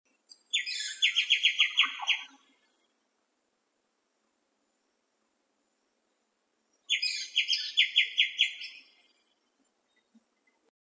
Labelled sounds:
White-winged Becard (Pachyramphus polychopterus)
- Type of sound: song
- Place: Mata da Ozara, São Sebastião do Tocantins, Tocantins, Brazil
- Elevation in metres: 110
- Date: 2014-06-24 09:00